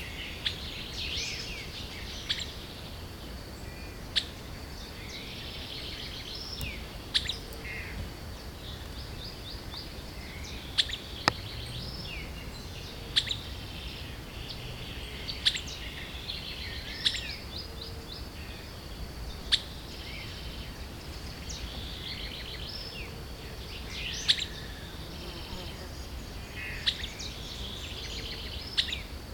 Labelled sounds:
Streaked Flycatcher (Myiodynastes maculatus)
- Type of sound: call